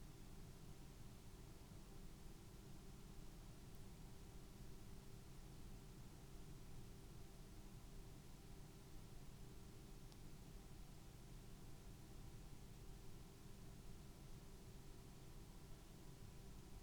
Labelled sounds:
Tawny Owl (Strix aluco)